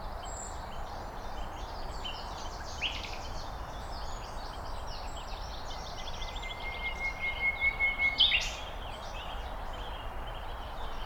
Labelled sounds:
Common Nightingale (Luscinia megarhynchos)
- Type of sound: song